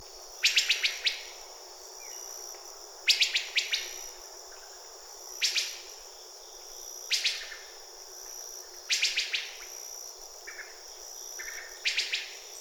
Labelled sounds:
Wood Thrush (Hylocichla mustelina)
- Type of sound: call
- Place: Sewanee, Franklin County, Tennessee, United States
- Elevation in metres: 580
- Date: 2007-09-25 06:21
- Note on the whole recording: Vigorous scolding before dawn. Birds not seen. ID by comparison with Robin Carter's XC9457 and Lang Elliott's commercial recordings